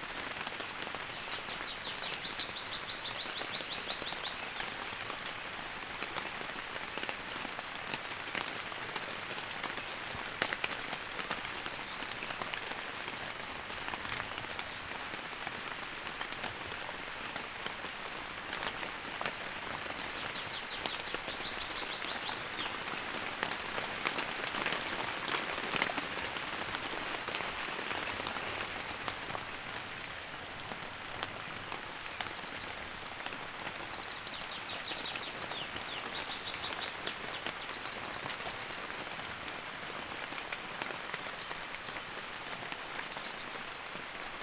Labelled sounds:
European Robin (Erithacus rubecula)
- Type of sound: call